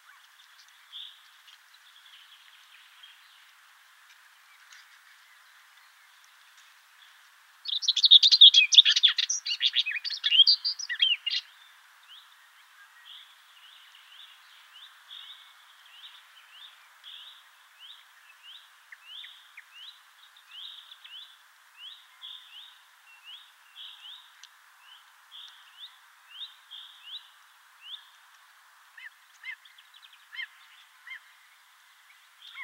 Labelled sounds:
Common Whitethroat (Curruca communis)